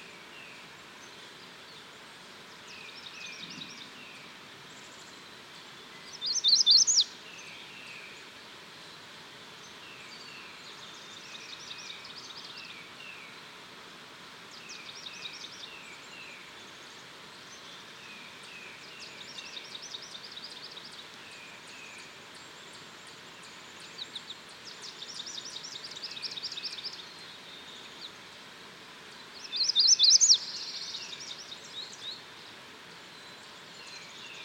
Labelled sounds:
Magnolia Warbler (Setophaga magnolia)
- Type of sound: song